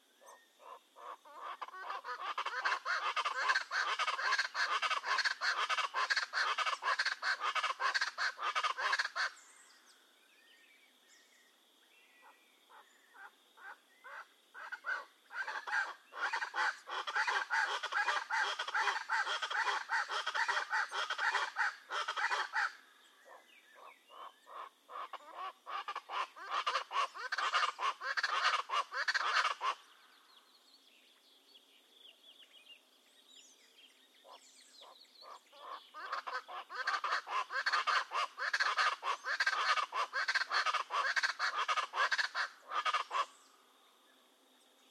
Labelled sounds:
Speckled Chachalaca (Ortalis guttata)
- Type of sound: call
- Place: El Chorro, Zamora-Chinchipe, Ecuador
- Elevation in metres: 950
- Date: 2015-01-09 10:30